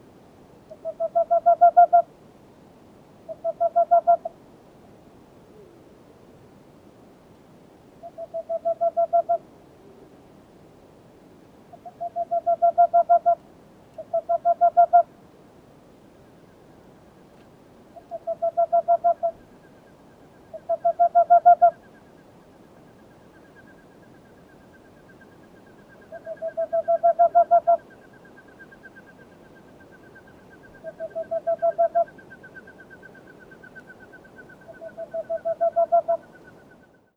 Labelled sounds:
Boreal Owl (Aegolius funereus)
- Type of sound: song